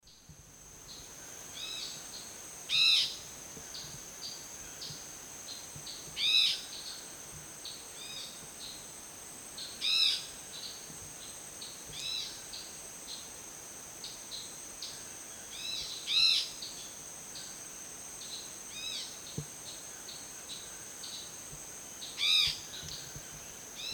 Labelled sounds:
Chestnut-backed Antbird (Poliocrania exsul)
- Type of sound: call
- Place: Pipeline Road, Panama
- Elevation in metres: 70
- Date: 2012-02-21